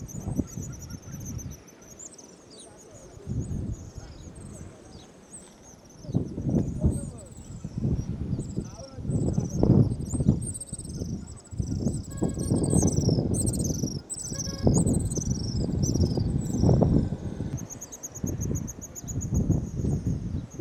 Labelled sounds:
Little Swift (Apus affinis)
- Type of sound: song
- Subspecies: aerobates
- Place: Ankobra Bridge, Ghana
- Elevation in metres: 5
- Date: 2021-11-07 15:30